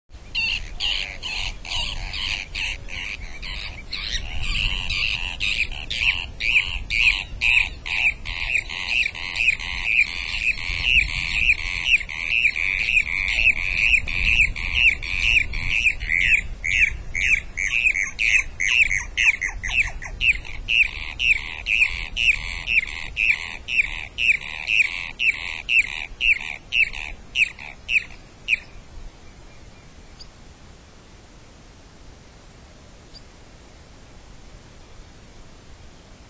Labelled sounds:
Brown Cacholote (Pseudoseisura lophotes)
- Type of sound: song
- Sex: female, male
- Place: Departamento de Salto - Río Arapey Chico- Pueblo Las Flores, Uruguay
- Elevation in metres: 90
- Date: 2018-04-18 09:00